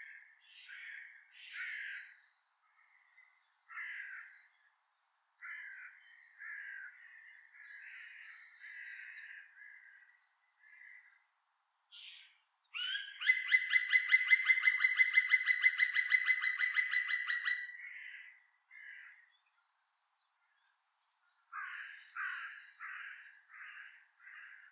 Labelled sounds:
Black Woodpecker (Dryocopus martius)
- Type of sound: song